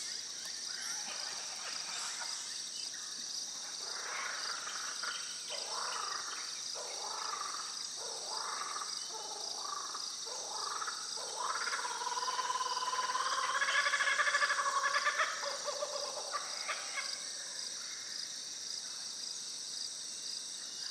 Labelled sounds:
Laughing Kookaburra (Dacelo novaeguineae)